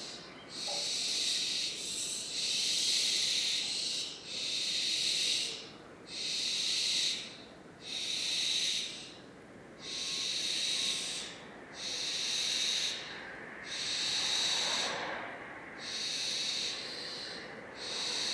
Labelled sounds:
Western Barn Owl (Tyto alba)